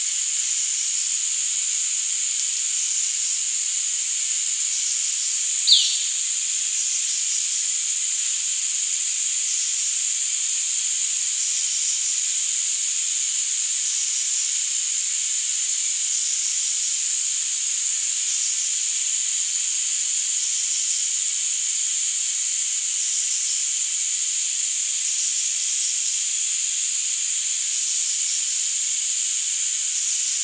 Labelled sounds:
Siberian Thrush (Geokichla sibirica)
- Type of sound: call